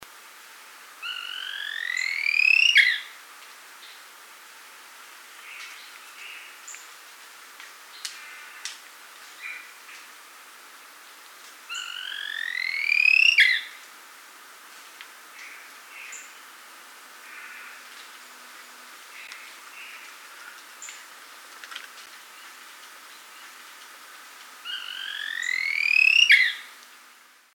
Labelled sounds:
Russet-winged Spadebill (Platyrinchus leucoryphus)
- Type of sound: song
- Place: Boraceia Biological Station, SP state, Brazil
- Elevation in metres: 825
- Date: 2000-04-06 07:49
- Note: Montane forest. After playback of call